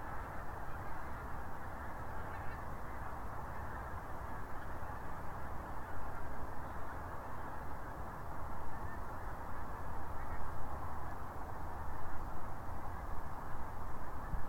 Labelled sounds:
Pink-footed Goose (Anser brachyrhynchus)
- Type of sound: flight call